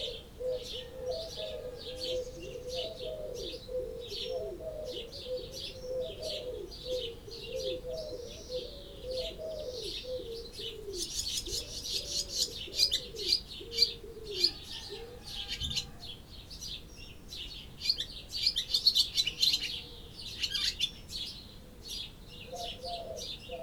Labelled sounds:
Barn Swallow (Hirundo rustica)
- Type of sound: call